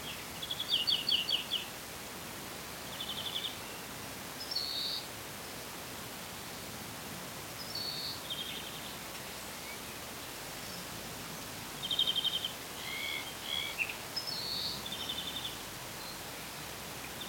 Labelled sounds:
European Greenfinch (Chloris chloris)
- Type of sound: song